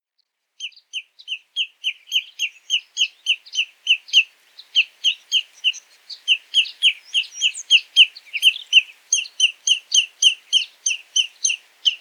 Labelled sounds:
Lesser Yellowlegs (Tringa flavipes)
- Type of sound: alarm call
- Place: Oli Rifinery, Bonaire, Netherlands
- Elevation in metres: 10
- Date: 2021-08-05 09:32